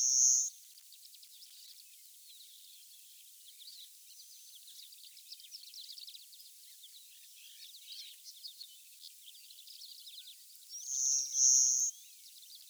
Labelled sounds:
Pale Rockfinch (Carpospiza brachydactyla)
- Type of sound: song